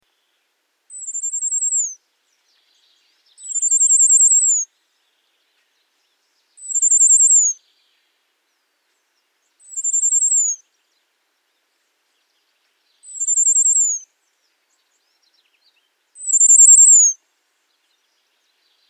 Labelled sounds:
Great Inca Finch (Incaspiza pulchra)
- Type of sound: song
- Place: road to Huaylas, Ancash, Peru
- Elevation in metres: 2350
- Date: 2010-01-24 06:30
- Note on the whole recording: contra Birds of Peru I believe this to be a song, not a call. Given from a tall exposed perch at regular intervals for a long period